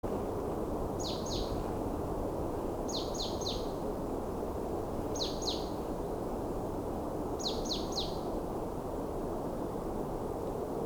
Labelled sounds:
Great Tit (Parus major)
- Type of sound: call, imitation, imitation poecile palustris calls
- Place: Cheboksary, gorod Cheboksary, Республика Чувашская - Чувашия, Russian Federation
- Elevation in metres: 190
- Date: 2015-03-27 10:30